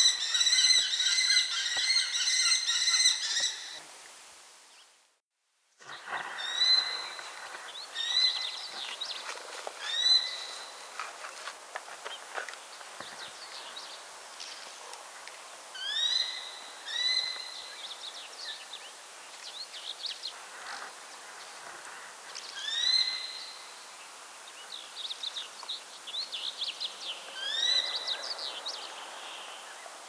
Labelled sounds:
Common Kestrel (Falco tinnunculus)
- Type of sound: call